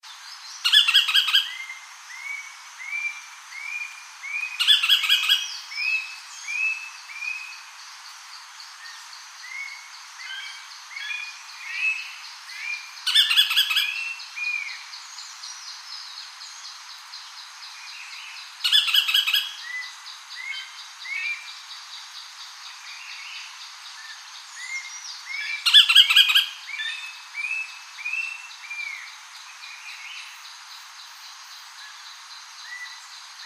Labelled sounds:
White-eyed Foliage-gleaner (Automolus leucophthalmus)
- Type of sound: song
- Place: Reserva Ecológica de Guapi Açu (REGUA), RJ, Brazil
- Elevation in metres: 30
- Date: 2015-11-29 10:30